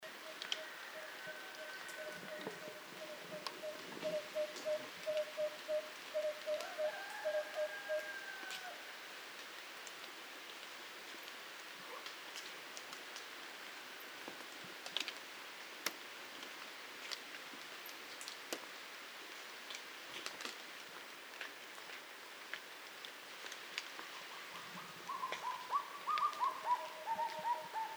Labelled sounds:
Whiskered Screech Owl (Megascops trichopsis)
- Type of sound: call, song
- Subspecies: aspersus
- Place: Mesa de Arturo area, above Urique, Chihuahua, Mexico
- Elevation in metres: 2100
- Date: 2013-08-13 05:05
- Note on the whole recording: pair vocalizing RPB; nicest section after 1;45 and, especially, 2:07